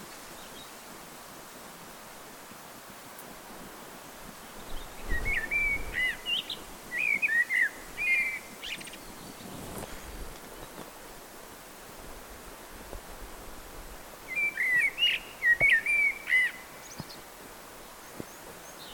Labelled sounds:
Common Blackbird (Turdus merula)
- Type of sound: song